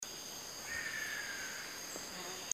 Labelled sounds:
Golden-green Woodpecker (Piculus chrysochloros)
- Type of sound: song
- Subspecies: capistratus
- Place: Brazil Almeirim/Pará, Brazil
- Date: 2011-07-29 06:30